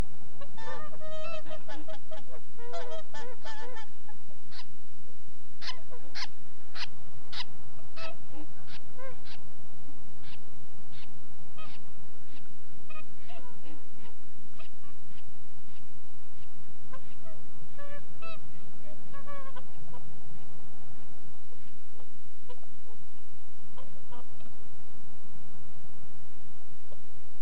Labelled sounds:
Common Snipe (Gallinago gallinago)
- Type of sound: nocturnal flight call
- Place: Carne, Wexford, County Wexford, Ireland
- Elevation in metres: 0
- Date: 2022-10-10 00:00